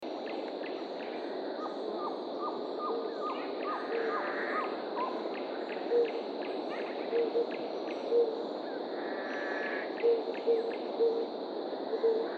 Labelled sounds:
Tambourine Dove (Turtur tympanistria)
- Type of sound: song
- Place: Amani Mountain Reserve, Tanga, Tanzania
- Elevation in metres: 1100
- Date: 2017-10-17 16:25